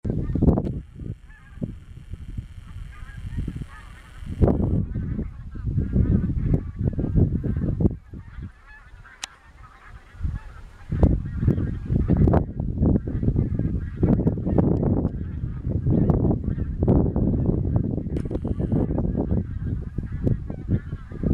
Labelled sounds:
Greater White-fronted Goose (Anser albifrons)
- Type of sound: flight call
- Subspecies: albifrons
- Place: Toky, Pidvolochys'kyi district, Ternopil's'ka oblast, Ukraine
- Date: 2014-03-10
- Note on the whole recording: this White-fronted geese flock that flew over the field! I was very lucky that I was in the right place at the right